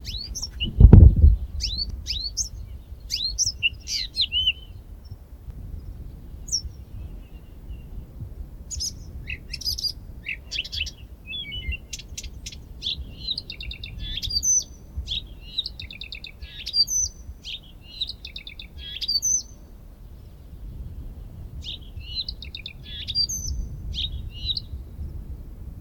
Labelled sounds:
Blyth's Reed Warbler (Acrocephalus dumetorum)
- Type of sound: song
- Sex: male
- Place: Herdla, Askøy, Vestland, Norway
- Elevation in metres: 20
- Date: 2021-06-17 07:30